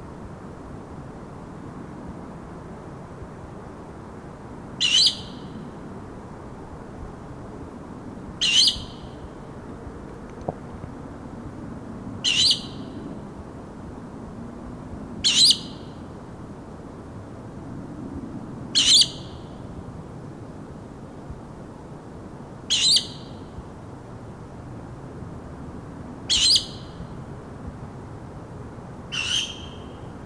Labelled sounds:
Tawny Owl (Strix aluco)
- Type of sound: begging call